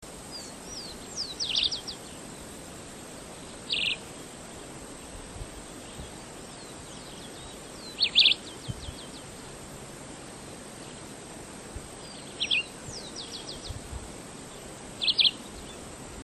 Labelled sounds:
Chivi Vireo (Vireo chivi)
- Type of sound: song
- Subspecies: chivi
- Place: n of Garuva, Sta Catarina, Brazil
- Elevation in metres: 20
- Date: 2006-12-19 10:28